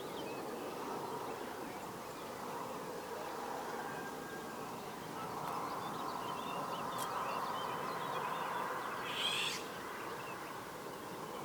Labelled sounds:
Eurasian Golden Oriole (Oriolus oriolus)